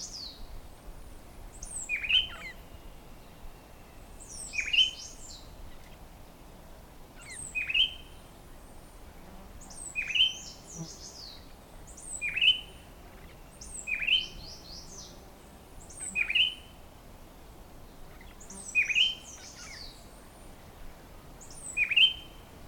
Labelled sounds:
Grey-breasted Wood Wren (Henicorhina leucophrys)